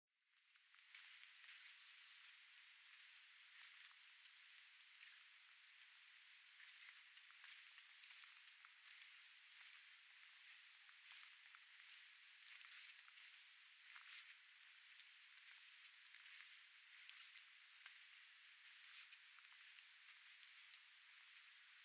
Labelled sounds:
Ferruginous Flycatcher (Muscicapa ferruginea)
- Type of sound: call
- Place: Wu Wei Temple, Dali, Yunnan, China
- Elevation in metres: 2300
- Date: 2021-07-19 19:00